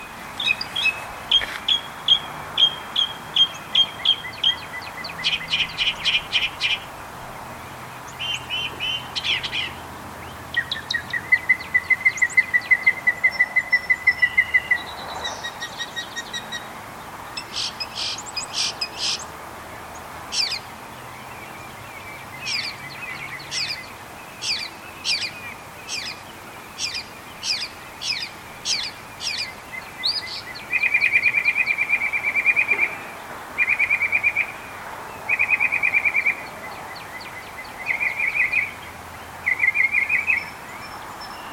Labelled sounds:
Northern Mockingbird (Mimus polyglottos)
- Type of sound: imitation, song
- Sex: male
- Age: adult
- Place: Green Township (near Cincinnati), Hamilton County, Ohio, United States
- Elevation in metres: 260
- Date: 2023-04-11 11:54
- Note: Bird singing incessantly from telephone pole at back edge of backyard